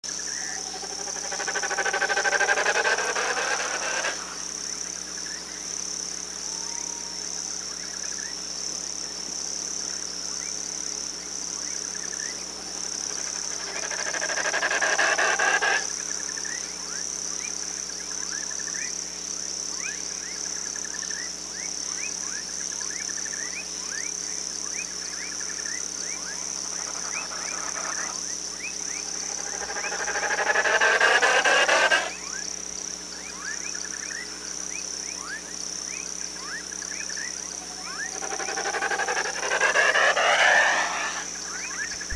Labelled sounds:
South American Snipe (Gallinago paraguaiae)
- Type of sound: winnowing
- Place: Portel, Portel, Pará, Brazil
- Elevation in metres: 10
- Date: 2015-04-26 05:30
- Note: in natural grassfield, before dawn